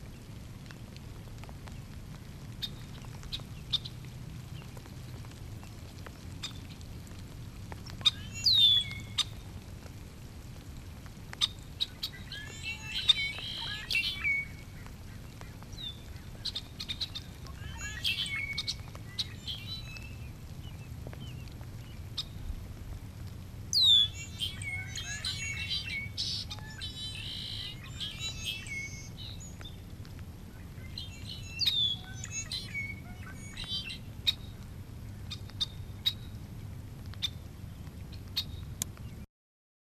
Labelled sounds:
Red-winged Blackbird (Agelaius phoeniceus)
- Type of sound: song